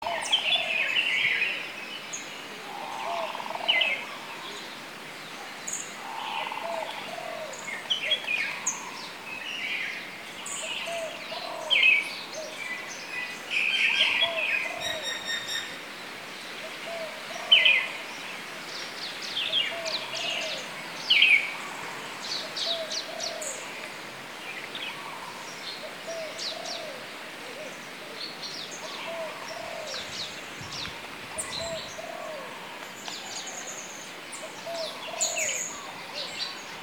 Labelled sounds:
Spotted Dove (Spilopelia chinensis)
- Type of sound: song
- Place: Curepipe, Plaines Wilhems, Mauritius
- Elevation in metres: 600
- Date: 2014-11-18 09:30